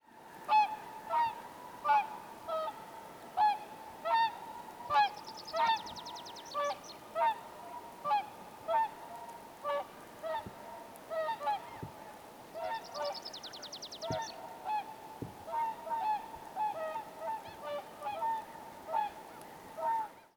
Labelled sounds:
Whooper Swan (Cygnus cygnus)
- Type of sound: duet, flight call
- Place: Kärde, Jõgeva Parish, Jõgeva maakond, Estonia
- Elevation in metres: 80
- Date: 2023-04-28 07:00